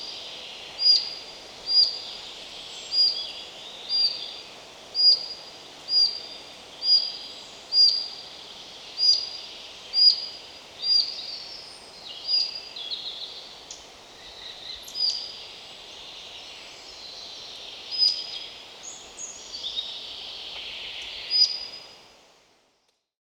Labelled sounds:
Collared Flycatcher (Ficedula albicollis)
- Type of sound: call